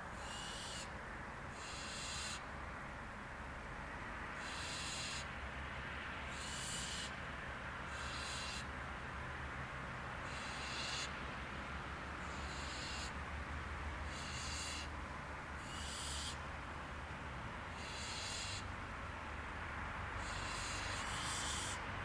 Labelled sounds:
Western Barn Owl (Tyto alba)